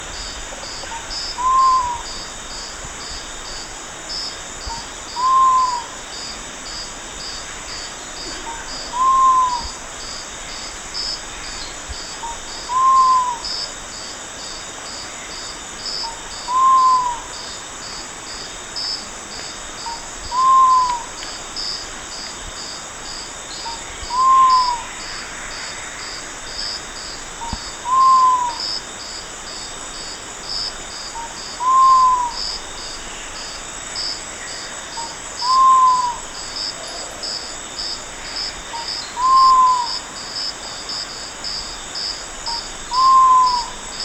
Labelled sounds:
Sapphire Quail-Dove (Geotrygon saphirina)
- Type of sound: song
- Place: Manú Province, Madre de Dios, Peru
- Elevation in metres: 440
- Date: 2014-07-17 16:30
- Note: Responding to whistled imitation